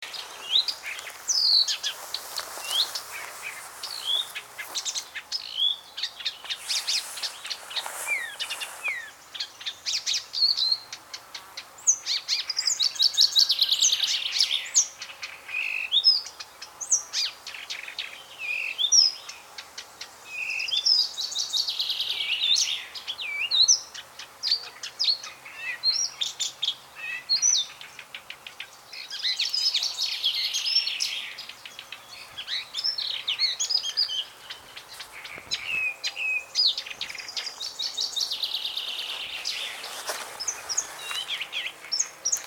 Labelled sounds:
Blyth's Reed Warbler (Acrocephalus dumetorum)
- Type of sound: song
- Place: Hel, pucki, pomorskie, Poland
- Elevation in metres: 0
- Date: 2017-05-24 08:00